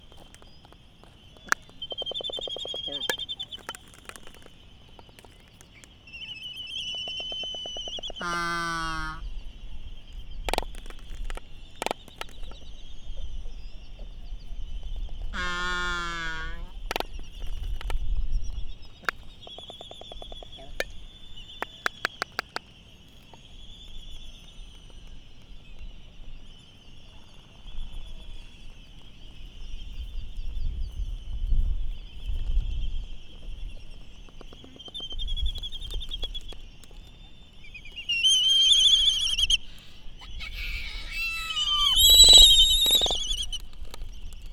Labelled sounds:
Laysan Albatross (Phoebastria immutabilis)
- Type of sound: call
- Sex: female, male
- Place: Sand Island, Midway Atoll, United States
- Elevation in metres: 10
- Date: 2012-03-16 19:14
- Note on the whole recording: Laysan albatross soundscape ... not filtered ... pair of open lavalier mics ... pair dancing ... windblast ... traffic